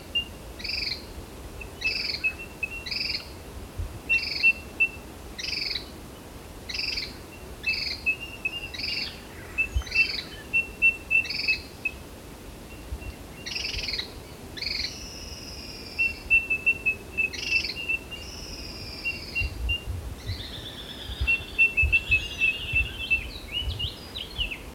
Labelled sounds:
Brown-rumped Tapaculo (Scytalopus latebricola)
- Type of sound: call